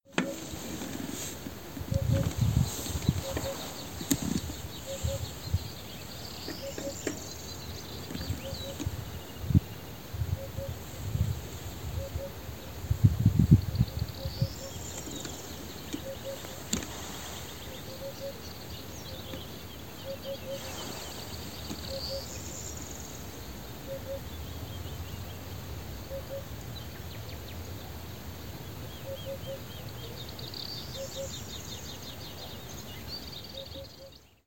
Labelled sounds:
Eurasian Hoopoe (Upupa epops)
- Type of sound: song
- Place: Cuenca Alta del Manzanares (near Miraflores de la Sierra), Madrid, Comunidad de Madrid, Spain
- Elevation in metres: 1000
- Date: 2020-05-17 9:48
- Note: Grabado en dehesas de pastos con matorral. Grabación amplificada